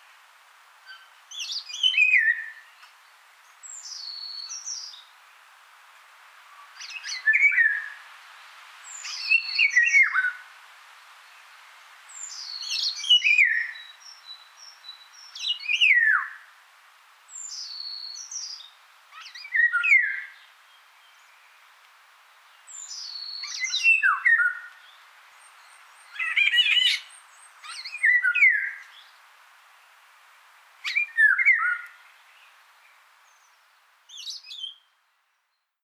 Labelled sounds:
Indian Golden Oriole (Oriolus kundoo)